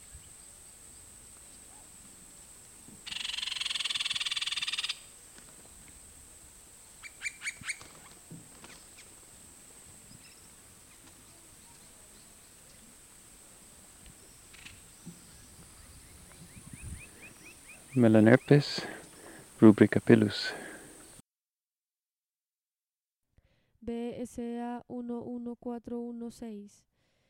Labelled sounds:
Red-crowned Woodpecker (Melanerpes rubricapillus)
- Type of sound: song
- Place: Huila, San Agustin, Colombia
- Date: 1990-12-19